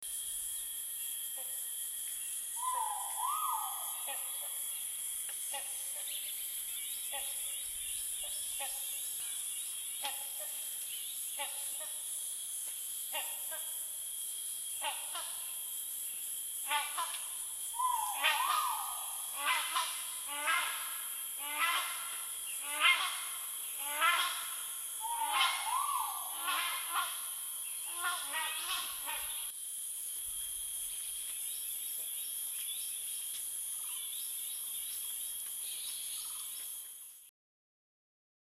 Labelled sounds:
Rhinoceros Hornbill (Buceros rhinoceros)
- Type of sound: call, flight call
- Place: Bukit Teresek, Malaysia National Park (near Kuala Tahan), Pahang, Malaysia
- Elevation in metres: 320
- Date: 2005-03-13 10:03
- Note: a pair of Rhin. Hornbills at one hill side